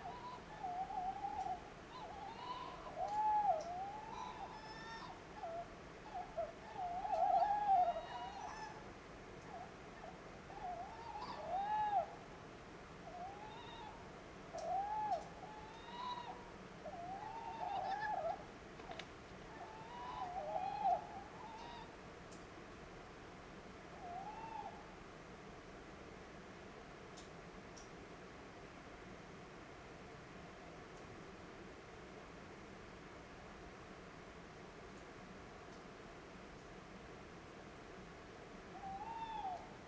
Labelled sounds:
Tawny Owl (Strix aluco)
- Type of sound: song